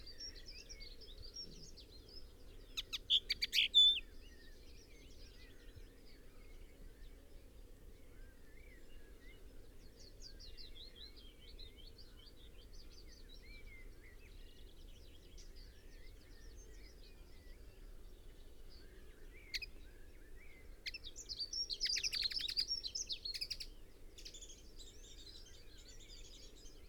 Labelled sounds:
Common Linnet (Linaria cannabina)
- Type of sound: call, flight call, song
- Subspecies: cannabina
- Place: Ryedale District, (near Helperthorpe), North Yorkshire, England, United Kingdom
- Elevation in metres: 80
- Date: 2019-06-04 05:37
- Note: Linnet song ... call ... not filtered ... parabolic ... background noise